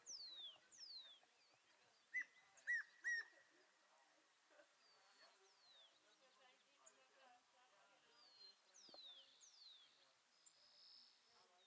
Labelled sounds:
Tawny Antpitta (Grallaria quitensis)
- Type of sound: song
- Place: Laguna Negra - Villamaría, Caldas, Colombia
- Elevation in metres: 3800
- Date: 2020-03-12 09:30